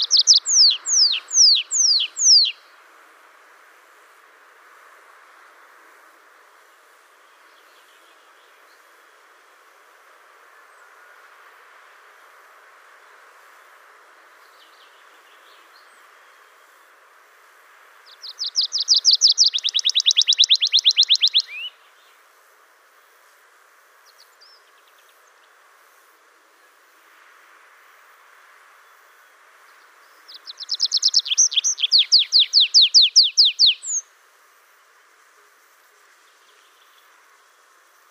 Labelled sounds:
Tree Pipit (Anthus trivialis)
- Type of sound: song